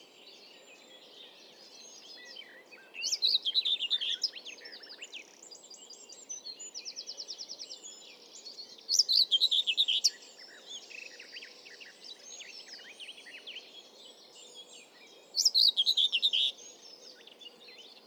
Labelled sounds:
Common Whitethroat (Curruca communis)
- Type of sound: song